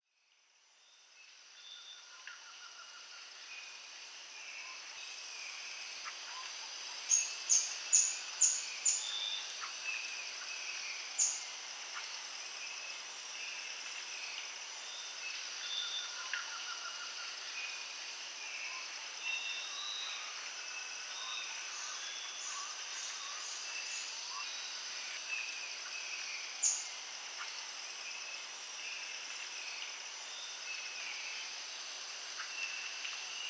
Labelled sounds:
Blue-chested Hummingbird (Polyerata amabilis)
- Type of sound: call
- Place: Parque Nacional Natural Utría, Choco, Colombia
- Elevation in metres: 10
- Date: 2018-10-19 08:19